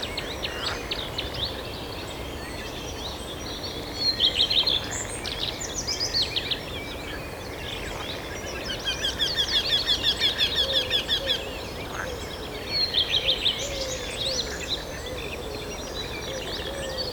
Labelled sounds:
Eurasian Wryneck (Jynx torquilla)
- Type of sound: song